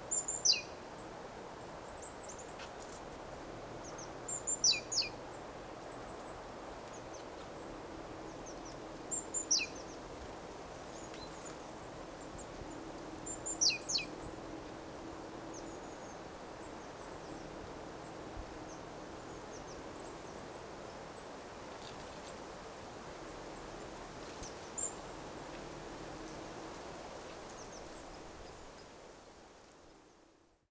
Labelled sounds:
Great Tit (Parus major)
- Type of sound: alarm call